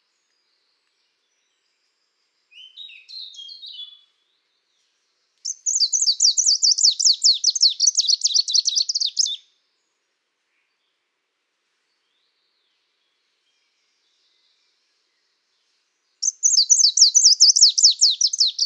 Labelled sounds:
Greenish Warbler (Phylloscopus trochiloides)
- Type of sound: song